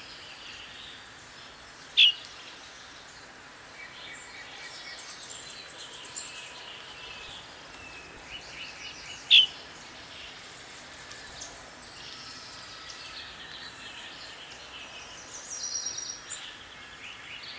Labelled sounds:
Hooded Oriole (Icterus cucullatus)
- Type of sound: call